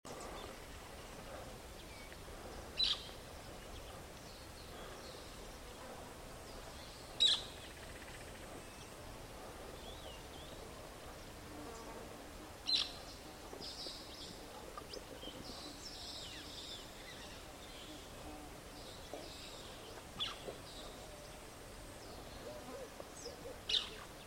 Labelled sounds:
Rose-ringed Parakeet (Psittacula krameri)
- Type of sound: call
- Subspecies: krameri
- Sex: male
- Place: Mole National Park, Ghana
- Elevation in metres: 460
- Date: 2013-04-02 08:00
- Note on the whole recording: Perched bird, you can hear flight calls in the background as well